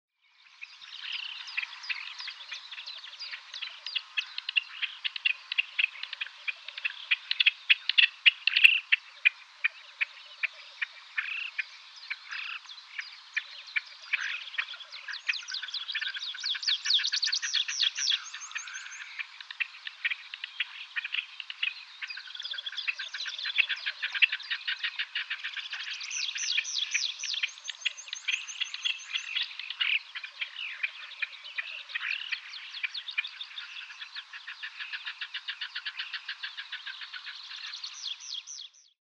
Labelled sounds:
Rock Partridge (Alectoris graeca)
- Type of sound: call, song
- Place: Le Dévoluy, Hautes-Alpes, Provence-Alpes-Côte d'Azur, France
- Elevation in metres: 1000
- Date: 2011-05-17